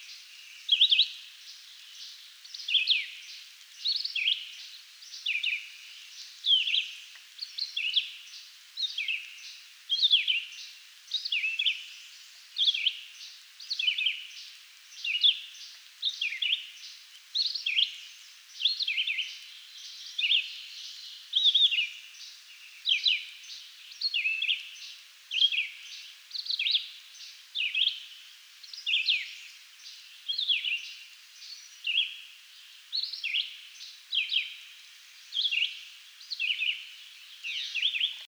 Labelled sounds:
Red-eyed Vireo (Vireo olivaceus)
- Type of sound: song